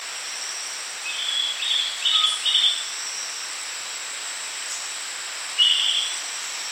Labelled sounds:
Yellow-throated Flycatcher (Conopias parvus)
- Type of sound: song
- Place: Kourou, Roche-Corail, French Guiana
- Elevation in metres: 60
- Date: 2018-06-19 11:00